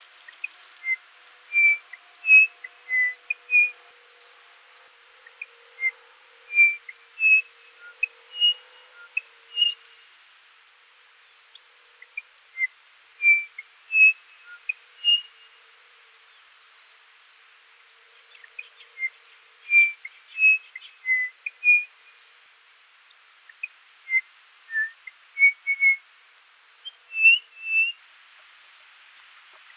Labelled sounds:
Tawny-crowned Honeyeater (Gliciphila melanops)
- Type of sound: call, song
- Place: Royal National Park, New South Wales, Australia
- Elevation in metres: 40
- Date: 2017-04-23 08:30
- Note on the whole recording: I removed a quiet space in the middle